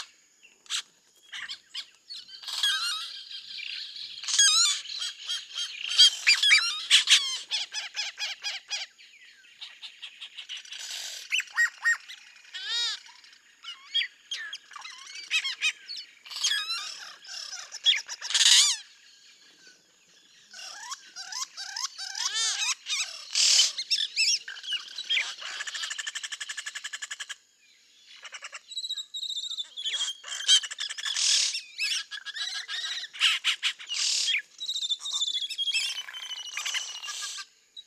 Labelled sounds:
Yellow-rumped Cacique (Cacicus cela)